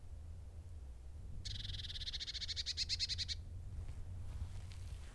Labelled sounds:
Eurasian Blue Tit (Cyanistes caeruleus)
- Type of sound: call, song, subsong
- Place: Uppsala, Uppsala län, Sweden
- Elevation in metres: 50
- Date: 2021-01-06 11:00